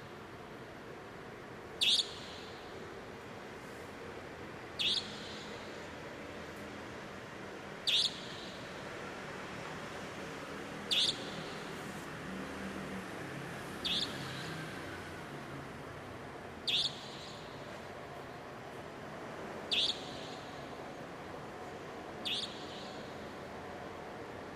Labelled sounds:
Savanna Nightjar (Caprimulgus affinis)
- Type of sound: song